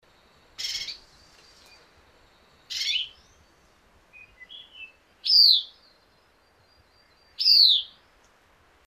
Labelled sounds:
Bicknell's Thrush (Catharus bicknelli)
- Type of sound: call
- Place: Cannon Mountain, Grafton Co., New Hampshire, United States
- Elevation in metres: 1200
- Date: 2010-06-08 04:30
- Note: 'chatter' call and contact call